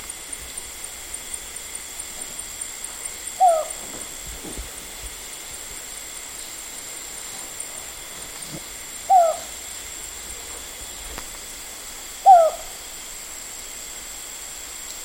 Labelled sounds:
Collared Scops Owl (Otus lettia)
- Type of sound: call
- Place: Prey Veng, Cambodia
- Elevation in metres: 90
- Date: 2016-02-05 19:30